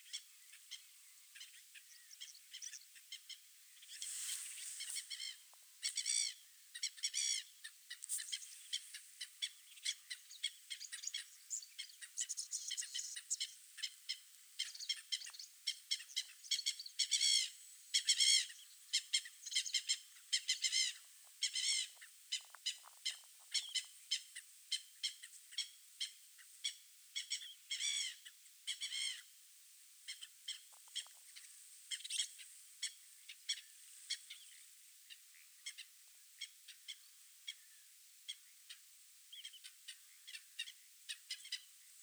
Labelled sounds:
Brown-hooded Gull (Chroicocephalus maculipennis)
- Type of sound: flight call
- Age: adult
- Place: Trilha do Talha-Mar, PARNA Lagoa do Peixe, Tavares, Rio Grande do Sul, Brazil
- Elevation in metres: 0
- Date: 2023-08-01